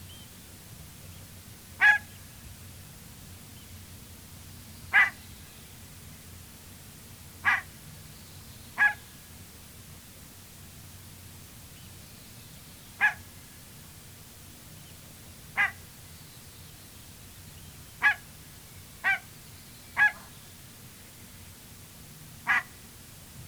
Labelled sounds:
Barnacle Goose (Branta leucopsis)
- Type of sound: call